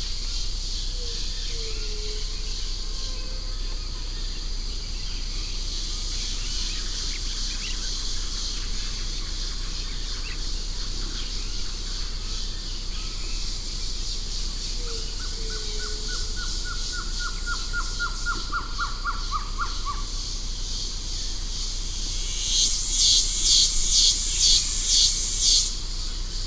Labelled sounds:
Blue-crowned Trogon (Trogon curucui)
- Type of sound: song